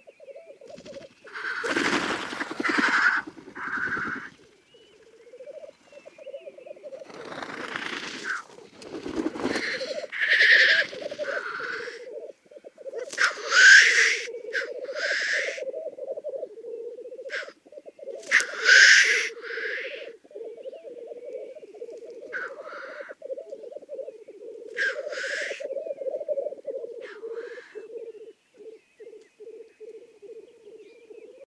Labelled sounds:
Black Grouse (Lyrurus tetrix)